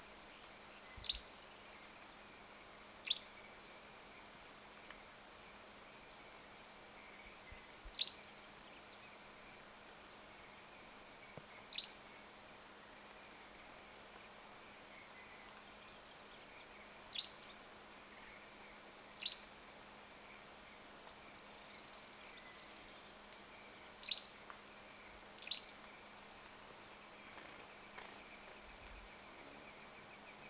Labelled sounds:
Unstreaked Tit-Tyrant (Uromyias agraphia)
- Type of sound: song
- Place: Carpish Tunnel track, Huanuco, Peru
- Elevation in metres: 2700
- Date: 2018-03-15 10:00